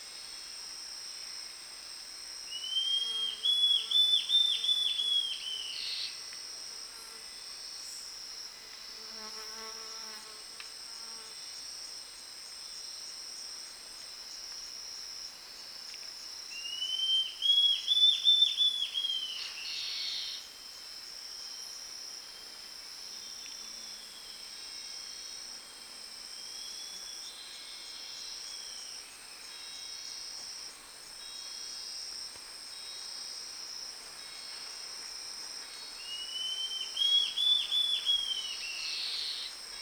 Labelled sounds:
Hairy-crested Antbird (Rhegmatorhina melanosticta)
- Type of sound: song
- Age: adult
- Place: East of El Tigre, Federico Roman, Pando Department, Bolivia
- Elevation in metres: 170
- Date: 2022-10-11 09:17
- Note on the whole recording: Song after using playback, near large ant swarm